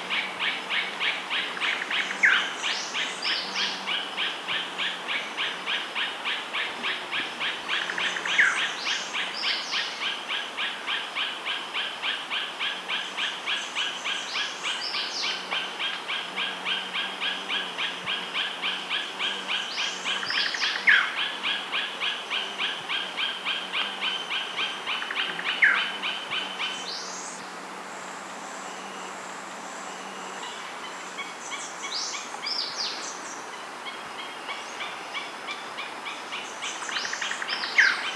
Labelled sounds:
Plain-winged Woodcreeper (Dendrocincla turdina)